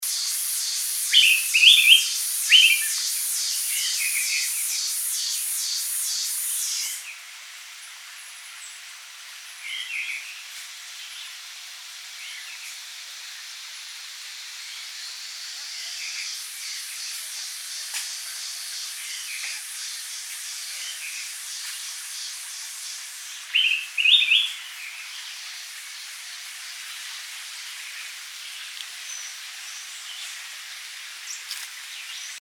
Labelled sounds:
Araripe Manakin (Antilophia bokermanni)
- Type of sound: call, song
- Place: Arajara Park, Crato, Ceará, Brazil
- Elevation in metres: 950
- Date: 2013-01-16 12:00
- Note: Natural vocalizations from an adult male perched about 3-6m up in midstory of semi-humid grotto with taller trees at edge of water park